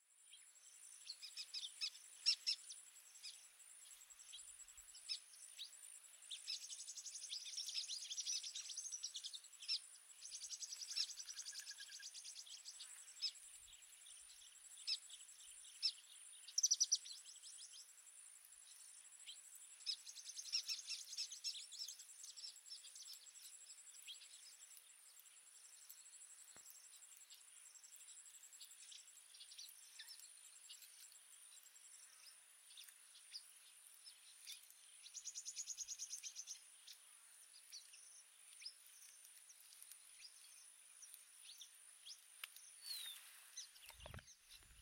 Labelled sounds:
Orange-cheeked Waxbill (Estrilda melpoda)
- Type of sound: call, song
- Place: Plaine du Sô, Abomey-Calavi, Benin
- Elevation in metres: 0
- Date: 2015-10-31 10:15
- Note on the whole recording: Two Pin-tailed Whydah males were also present and at least one was vocalising, though difficult to distinguish from the waxbills